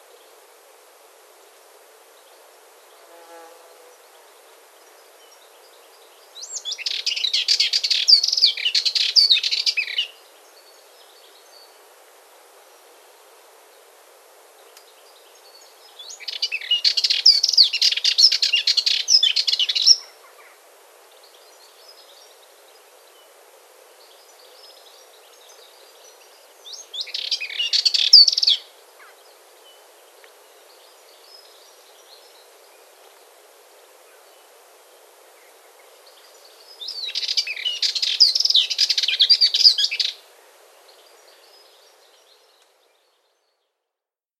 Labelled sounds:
Sardinian Warbler (Curruca melanocephala)
- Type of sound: song